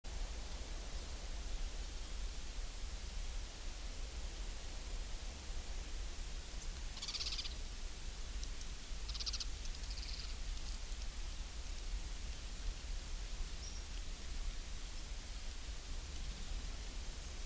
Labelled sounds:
Black Redstart (Phoenicurus ochruros)
- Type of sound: call
- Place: doñana visitable, sevilla, andalucía, Spain
- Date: 2016-12-29
- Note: Grabado en zona de marisma abierta con algunos tarays y praderas de almajo